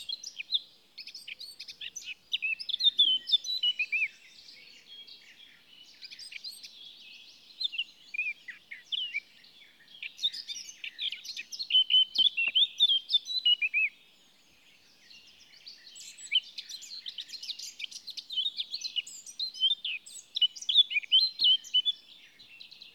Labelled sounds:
Eurasian Blackcap (Sylvia atricapilla)
- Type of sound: song